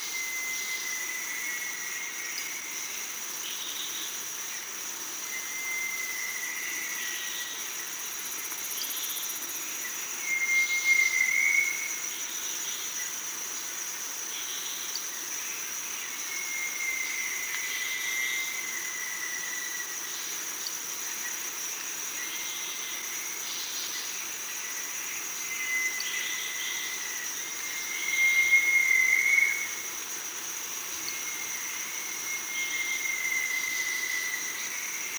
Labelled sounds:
Little Tinamou (Crypturellus soui)
- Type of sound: song